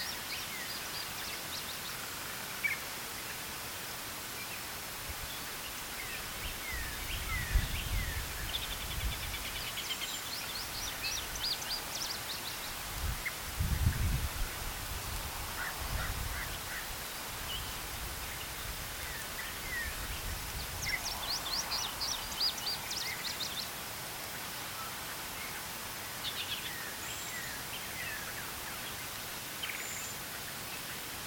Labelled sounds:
Yellow-breasted Chat (Icteria virens)
- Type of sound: song